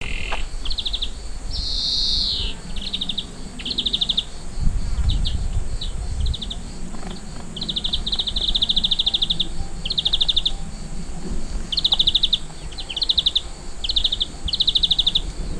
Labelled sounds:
European Greenfinch (Chloris chloris)
- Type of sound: call, song
- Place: Serres, Central Macedonia, Makedonia Thraki, Greece
- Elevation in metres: 30
- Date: 2017-07-10 08:30